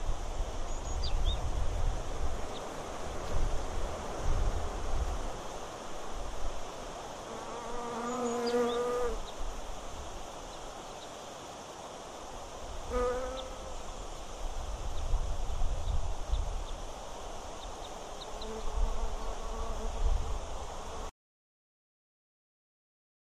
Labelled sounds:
Red Crossbill (Loxia curvirostra)